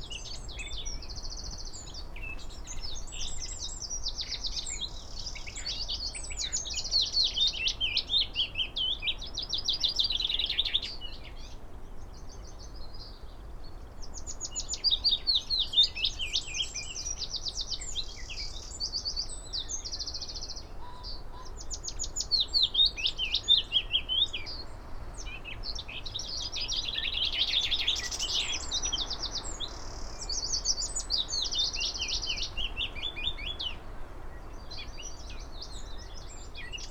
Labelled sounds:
Common Chaffinch (Fringilla coelebs)